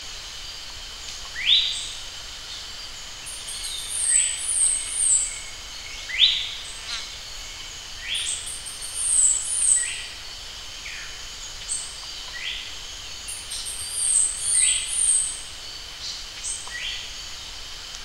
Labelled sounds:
Blue-backed Manakin (Chiroxiphia pareola)
- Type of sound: song
- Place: Crasto forest, Sergipe, Brazil
- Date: 2004-02-02 16:30
- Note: ID certainty 100%. (Archiv. tape 305 side B track 30 seq. A)